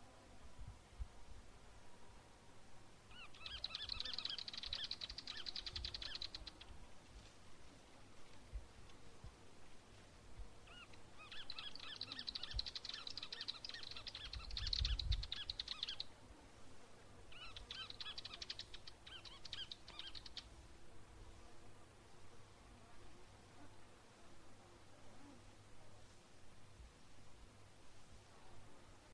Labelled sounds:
Great Spinetail (Synallaxis hypochondriaca)